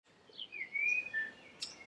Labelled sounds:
Common Blackbird (Turdus merula)
- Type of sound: song
- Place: Locarno, Locarno, Ticino, Switzerland
- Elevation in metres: 200
- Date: 2017-06-03 09:00